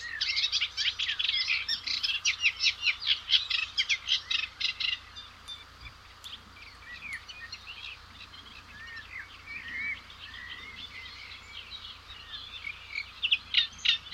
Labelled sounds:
Eurasian Reed Warbler (Acrocephalus scirpaceus)
- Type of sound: song